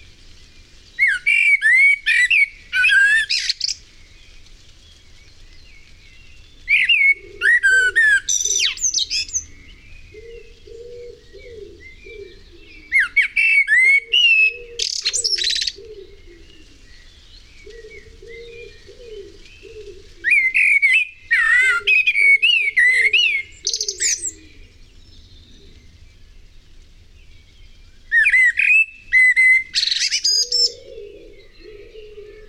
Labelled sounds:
Common Blackbird (Turdus merula)
- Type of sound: song